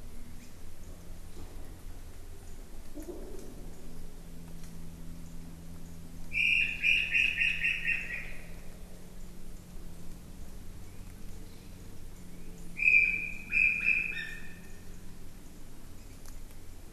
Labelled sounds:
Brown Tinamou (Crypturellus obsoletus)
- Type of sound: song